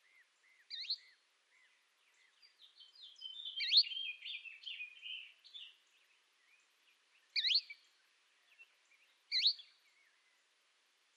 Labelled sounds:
Thick-billed Kingbird (Tyrannus crassirostris)
- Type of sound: call